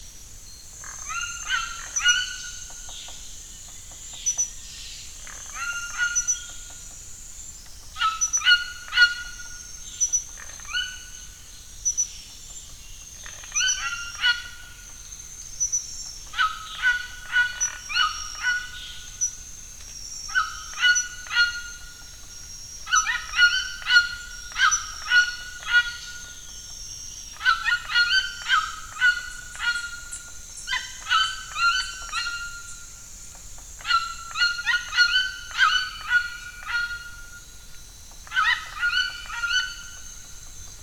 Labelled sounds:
White-throated Toucan (Ramphastos tucanus)
- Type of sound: song
- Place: Carajás, Aguas Claras area, Pará, Brazil
- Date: 2005-01-11 17:30
- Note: ID certainty 100%. (Archiv. tape 352 side A track 37 seq. B)